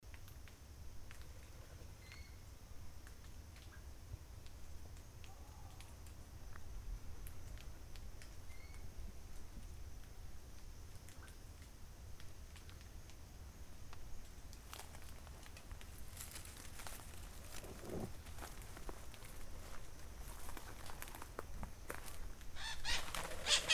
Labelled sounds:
White-eyed Parakeet (Psittacara leucophthalmus)
- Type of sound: call
- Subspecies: leucophthalmus
- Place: Establecimiento Los Picazos, Tres Marias, Formosa, Argentina
- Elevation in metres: 60
- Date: 2011-08-06 16:00